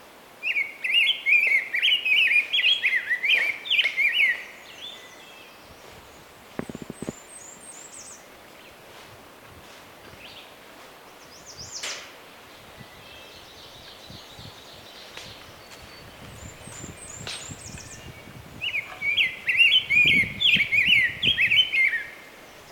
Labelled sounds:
Rose-breasted Grosbeak (Pheucticus ludovicianus)
- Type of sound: song
- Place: Howard Township (near Howard), Centre County, Pennsylvania, United States
- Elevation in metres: 340
- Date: 2020-05-20 15:30